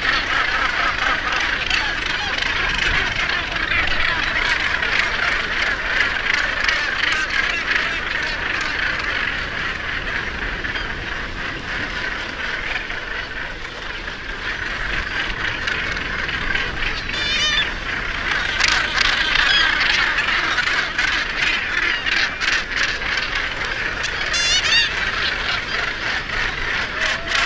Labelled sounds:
Northern Gannet (Morus bassanus)